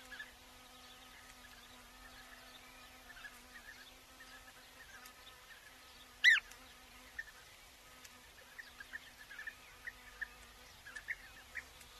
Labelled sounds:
European Bee-eater (Merops apiaster)